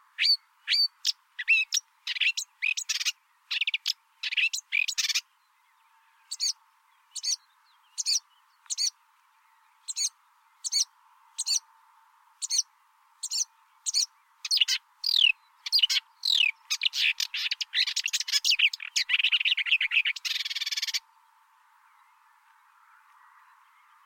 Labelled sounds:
Marsh Warbler (Acrocephalus palustris)
- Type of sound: song